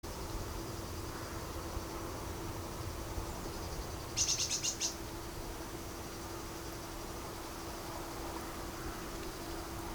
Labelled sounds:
Eurasian Blue Tit (Cyanistes caeruleus)
- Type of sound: call
- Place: Alushta, Russian Federation
- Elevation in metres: 160
- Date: 2016-08-05 12:00